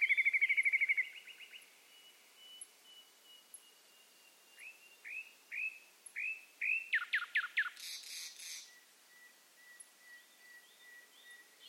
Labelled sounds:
Common Nightingale (Luscinia megarhynchos)
- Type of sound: song